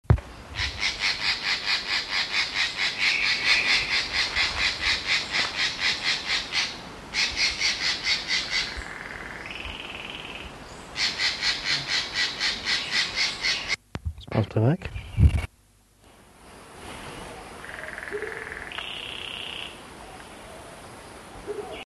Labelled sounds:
Inca Jay (Cyanocorax yncas)
- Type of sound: call
- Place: Torcillo-Sarayoj, Madidi National Park, Franz Tamayo, Departamento de La Paz, Bolivia
- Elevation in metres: 2300
- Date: 2002-10-06 10:08
- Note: Bird more or less seen daily in the understory. Came across this individual in its type of alarm call, when it gave this other trembling call